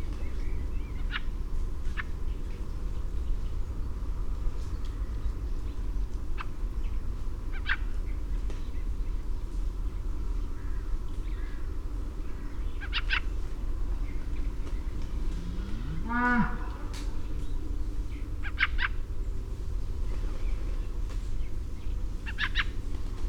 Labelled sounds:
Fieldfare (Turdus pilaris)